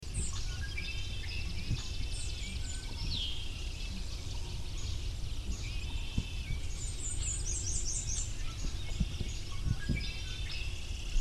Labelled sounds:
Red-winged Blackbird (Agelaius phoeniceus)
- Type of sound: song
- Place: Wood Buffalo (near Fort McMurray), Division No. 16, Alberta, Canada
- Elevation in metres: 260
- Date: 2013-06-01 04:30